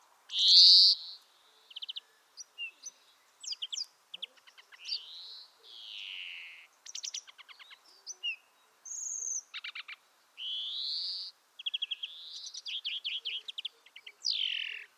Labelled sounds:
European Greenfinch (Chloris chloris)
- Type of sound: call, song
- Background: Twite (Linaria flavirostris)
- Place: Straumsbukta SNI, Norway
- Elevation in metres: 10
- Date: 2015-04-12 07:30
- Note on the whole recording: Telinga on tripod, Zoom H6, this recording has been duplicated, same as XC235577